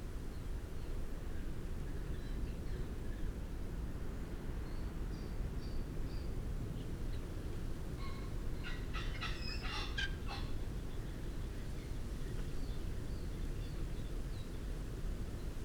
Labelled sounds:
Common Pheasant (Phasianus colchicus)
- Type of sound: call